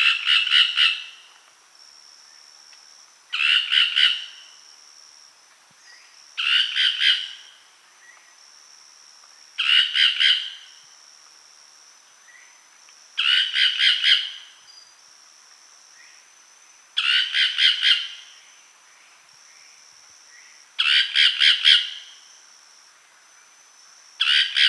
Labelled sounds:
Pernambuco Foliage-gleaner (Automolus lammi)
- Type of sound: song